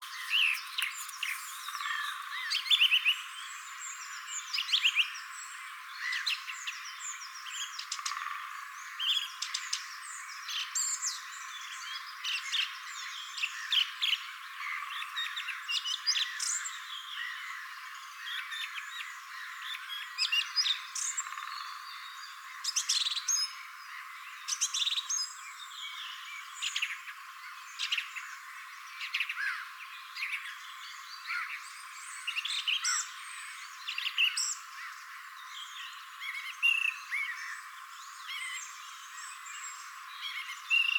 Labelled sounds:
Song Thrush (Turdus philomelos)
- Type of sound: song
- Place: Cheboksary, gorod Cheboksary, Республика Чувашская - Чувашия, Russian Federation
- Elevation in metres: 190
- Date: 2014-04-16 09:30